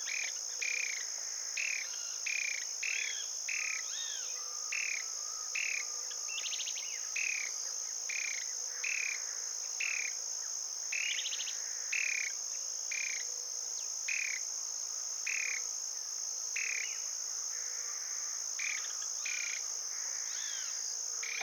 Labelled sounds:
Yellow Tyrannulet (Capsiempis flaveola)
- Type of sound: call